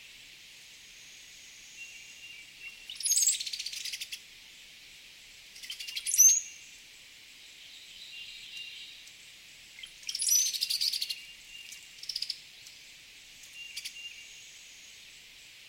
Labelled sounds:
Brown-headed Cowbird (Molothrus ater)
- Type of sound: song